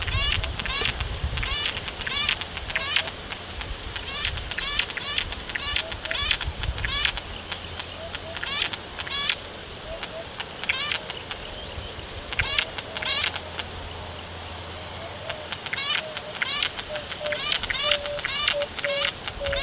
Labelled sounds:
Green-backed Camaroptera (Camaroptera brachyura)
- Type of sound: call, song, bleating call
- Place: Grahamstown, Western District, Eastern Cape, South Africa
- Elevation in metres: 60
- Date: 2014-10-14 10:00